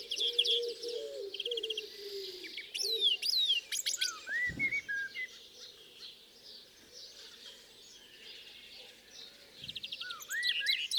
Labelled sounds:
European Greenfinch (Chloris chloris)